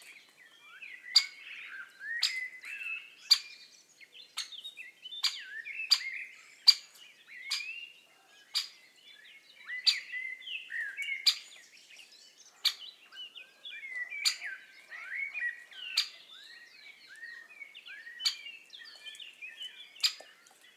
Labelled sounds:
Great Spotted Woodpecker (Dendrocopos major)
- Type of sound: call